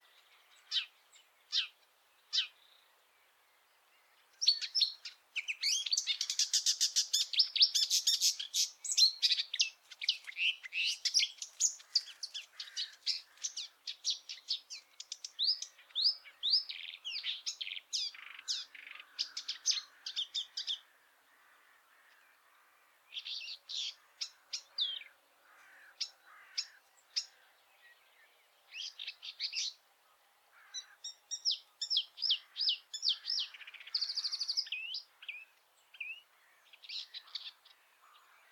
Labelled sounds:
Marsh Warbler (Acrocephalus palustris)
- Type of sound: song
- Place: Reusspitz, Huenenberg ZG, Switzerland
- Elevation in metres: 388
- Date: 2010-05-28 07:45